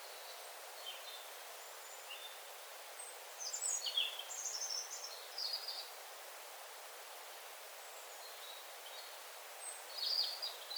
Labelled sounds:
European Robin (Erithacus rubecula)
- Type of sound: song